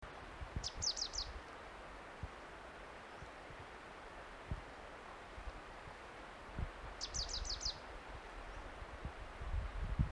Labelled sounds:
Tickell's Leaf Warbler (Phylloscopus affinis)
- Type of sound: song
- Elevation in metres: 3800
- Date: 2010-05-05 10:30